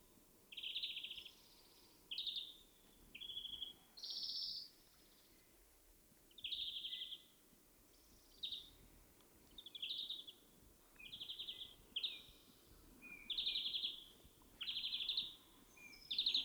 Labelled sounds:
European Greenfinch (Chloris chloris)
- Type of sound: song